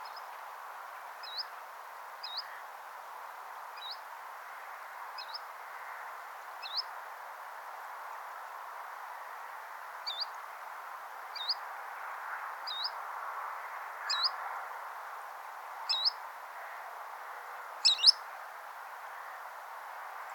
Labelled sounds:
Green Sandpiper (Tringa ochropus)
- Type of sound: flight call
- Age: juvenile
- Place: Rogerstown Estuary, Ireland
- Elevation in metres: 0
- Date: 2022-09-17 08:25